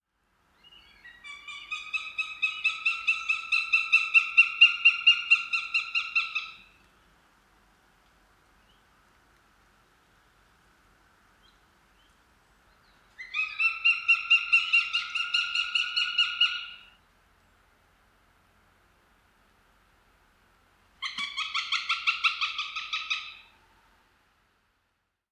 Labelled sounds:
Northern Goshawk (Accipiter gentilis)
- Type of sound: call
- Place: Brånsjön, Vännäs, Västerbotten County, Sweden
- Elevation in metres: 70
- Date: 2019-07-03 05:30